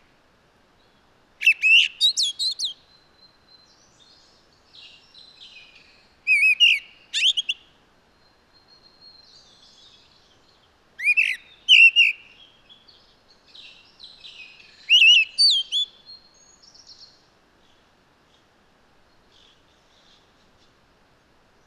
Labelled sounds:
Grey-winged Blackbird (Turdus boulboul)
- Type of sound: song